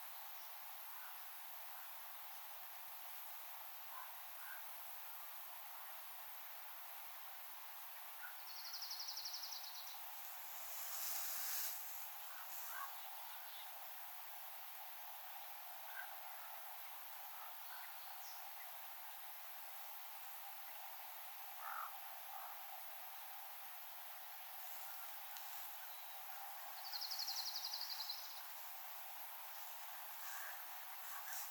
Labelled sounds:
Lucy's Warbler (Leiothlypis luciae)
- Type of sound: song